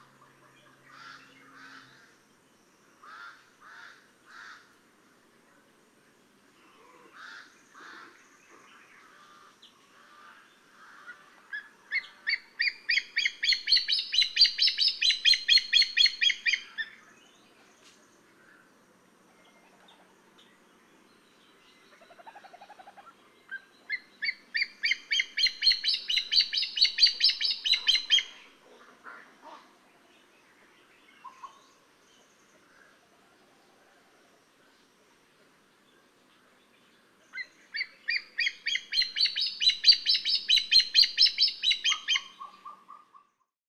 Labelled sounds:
African Pied Hornbill (Lophoceros fasciatus)
- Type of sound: call